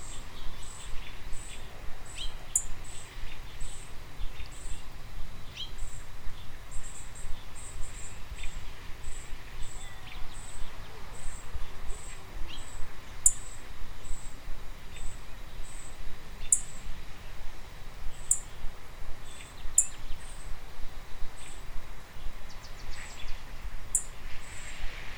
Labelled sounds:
Chipping Sparrow (Spizella passerina)
- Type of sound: call